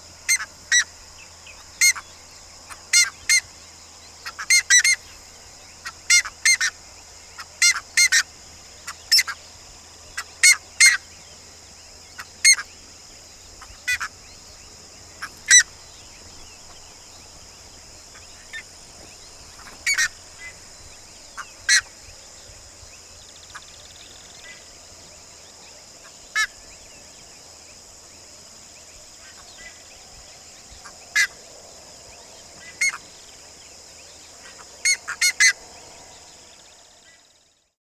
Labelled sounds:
Buff-necked Ibis (Theristicus caudatus)
- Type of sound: alarm call